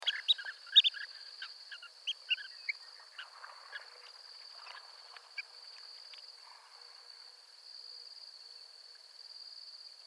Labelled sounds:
Long-billed Dowitcher (Limnodromus scolopaceus)
- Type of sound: call
- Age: adult
- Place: Whitewater Draw WA, near McNeal, Cochise Co, Arizona, United States
- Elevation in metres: 1200
- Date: 2020-03-31 17:41
- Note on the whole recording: calls from a small flock foraging in a shallow grassy pond, five and then ten moving around; interval shortened at 0:24, after which on the ground